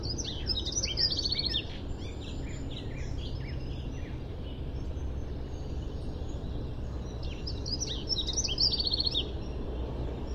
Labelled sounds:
House Wren (Troglodytes aedon)
- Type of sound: song
- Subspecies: brunneicollis
- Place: Lomas de Tecamachalco, Mexico DF, Mexico
- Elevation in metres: 2400
- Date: 2016-03-05 06:30